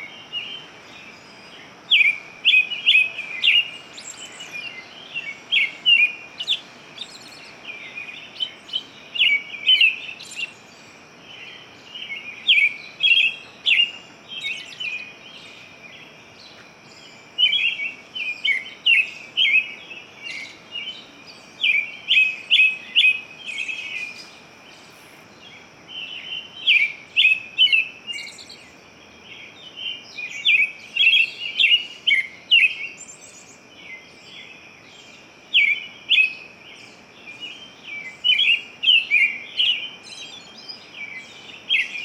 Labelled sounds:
American Robin (Turdus migratorius)
- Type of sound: song